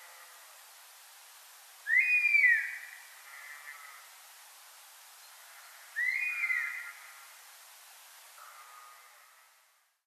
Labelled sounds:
Greater Spotted Eagle (Clanga clanga)